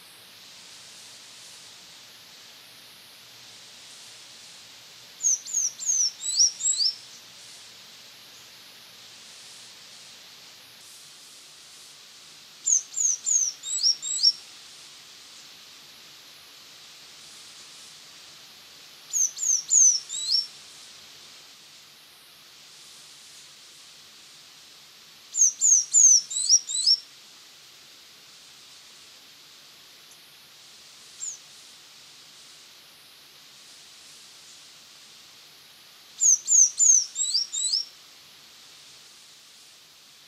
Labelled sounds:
Chestnut-headed Tanager (Thlypopsis pyrrhocoma)